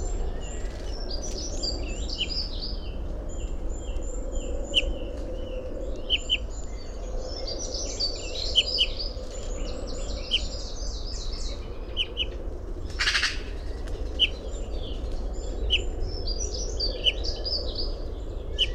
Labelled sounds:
Eurasian Bullfinch (Pyrrhula pyrrhula)
- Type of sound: call